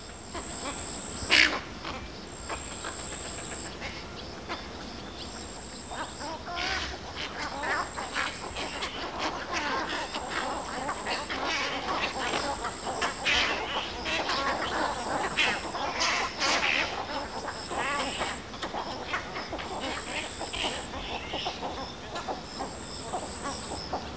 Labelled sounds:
Western Cattle Egret (Bubulcus ibis)
- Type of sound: call
- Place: Grosseto, Provincia di Grosseto, Toscana, Italy
- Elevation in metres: 10
- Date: 2006-08-01 20:00